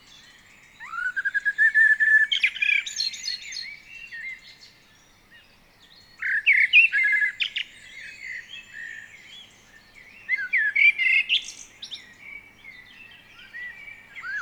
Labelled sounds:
Common Blackbird (Turdus merula)
- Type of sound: mimicry/imitation, song
- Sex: male
- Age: adult
- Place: Royal Victoria Park, Bath, Bath and North East Somerset, England, United Kingdom
- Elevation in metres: 50
- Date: 2020-06-06 04:17
- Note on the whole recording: Mimicry of various emergency vehicle sirens. This is almost certainly the same bird that I recorded a few days before in XC574956. For an explanation of the siren sounds please see that recording. This shorter recording includes some other interesting sounds such as 0:21.3. Recorded with an Olympus LS-12 and Sennheiser ME66 attached strapped to a fence. Lightly edited to reduce some quiet car sounds below 1400 Hz and also EQ adjusted below 250 Hz to remove very light background rumble. You may find the time references do not accurately point to the actual referred times, as discussed in Forum topic 25398. The other recordings that I made of this bird this morning are: XC583789 XC583790 XC583791